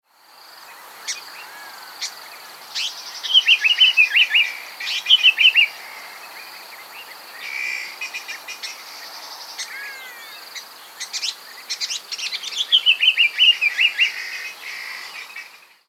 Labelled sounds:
African Paradise Flycatcher (Terpsiphone viridis)
- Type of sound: call, song
- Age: juvenile
- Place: Moreleta Kloof Nature Reserve, Pretoria, Gauteng, South Africa
- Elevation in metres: 1500
- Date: 2016-12-18 10:30
- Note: An adult giving both the "zwig-zwag" call and the happy little song phrase